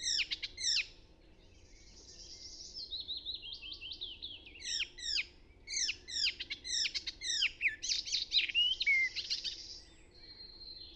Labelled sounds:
Icterine Warbler (Hippolais icterina)